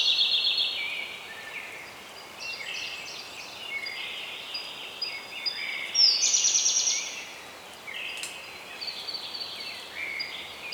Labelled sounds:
Siberian Blue Robin (Larvivora cyane)